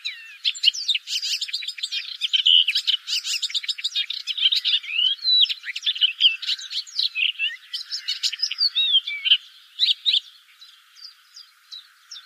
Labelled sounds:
Icterine Warbler (Hippolais icterina)
- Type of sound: song